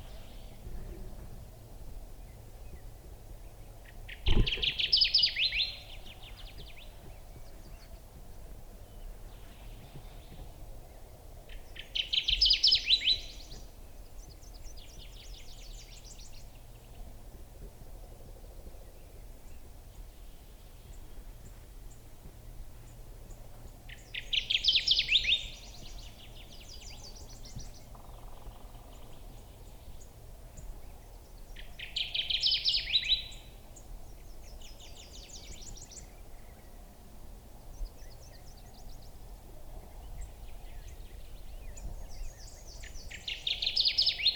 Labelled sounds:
Kirtland's Warbler (Setophaga kirtlandii)
- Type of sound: song